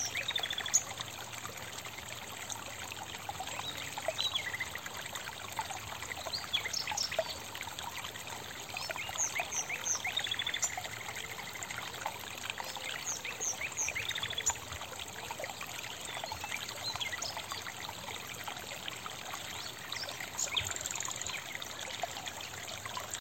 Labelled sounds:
Common Nightingale (Luscinia megarhynchos)